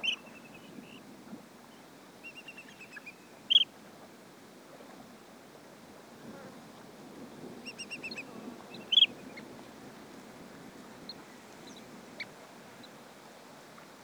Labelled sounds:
Lesser Sand Plover (Charadrius mongolus)